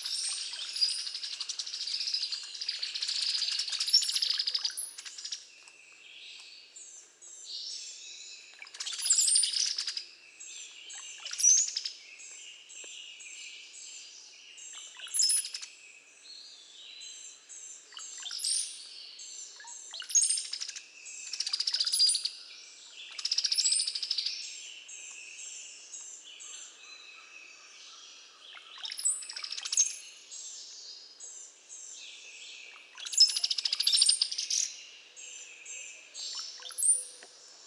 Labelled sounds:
Brown-headed Cowbird (Molothrus ater)